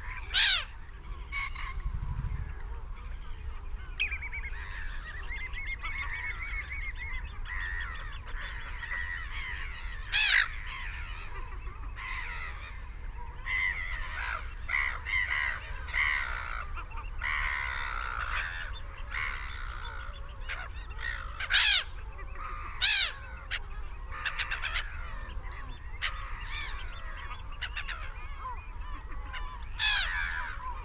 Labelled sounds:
Black-headed Gull (Chroicocephalus ridibundus)